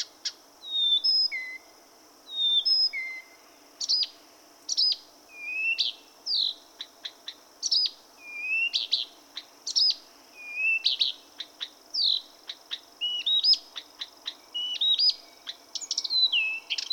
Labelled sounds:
Blyth's Reed Warbler (Acrocephalus dumetorum)